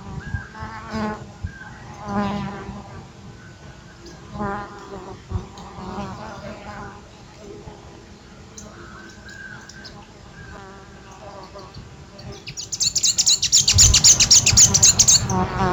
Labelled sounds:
Piura Hemispingus (Sphenopsis piurae)
- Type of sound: song